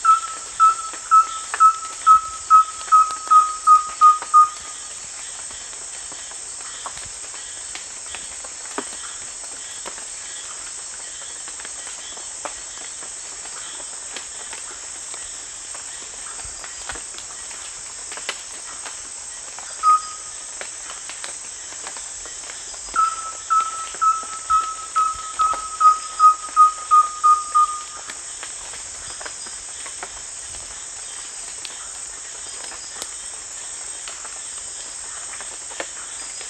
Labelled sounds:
Rusty-belted Tapaculo (Liosceles thoracicus)